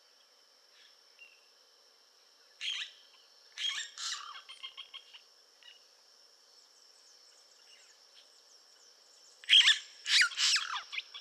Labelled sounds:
Yellow-rumped Cacique (Cacicus cela)